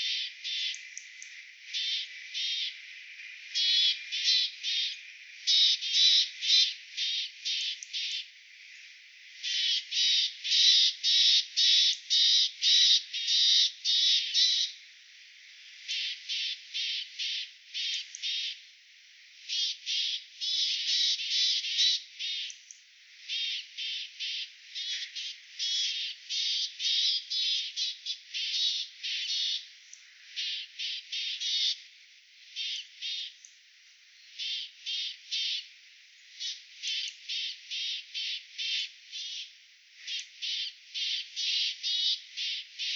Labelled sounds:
Willow Tit (Poecile montanus)
- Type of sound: call